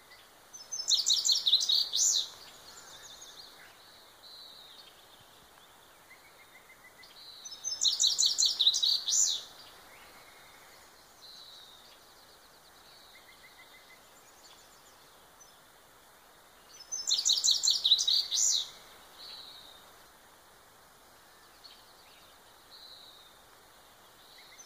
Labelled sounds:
Indigo Bunting (Passerina cyanea)
- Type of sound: song